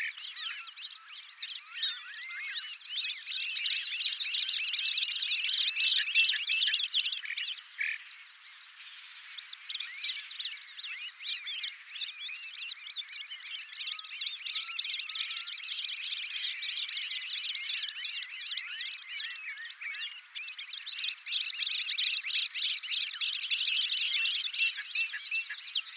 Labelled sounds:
Biscutate Swift (Streptoprocne biscutata)